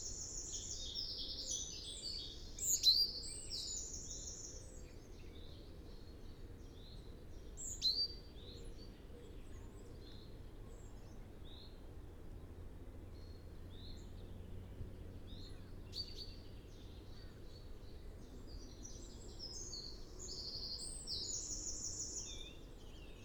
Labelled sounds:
Great Tit (Parus major)
- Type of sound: call
- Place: Ryedale District (near West Heslerton), North Yorkshire, England, United Kingdom
- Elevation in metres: 170
- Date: 2016-05-09 06:37